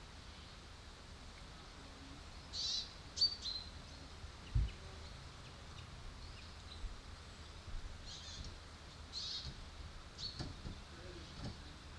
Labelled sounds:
Brambling (Fringilla montifringilla)
- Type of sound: call